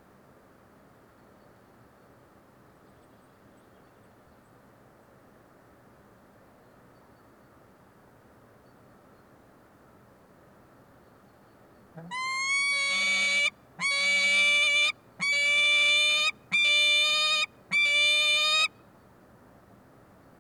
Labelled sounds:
Peregrine Falcon (Falco peregrinus)
- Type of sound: call